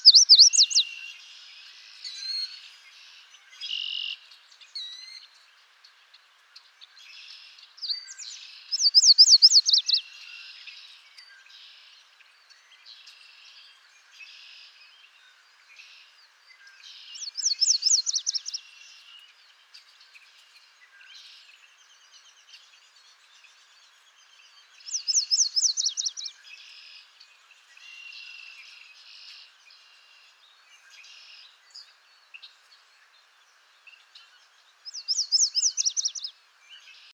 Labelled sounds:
American Yellow Warbler (Setophaga aestiva)
- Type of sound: song